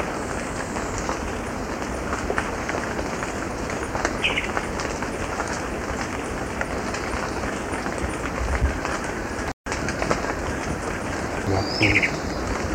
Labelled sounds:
Bicolored Antvireo (Dysithamnus occidentalis)
- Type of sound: call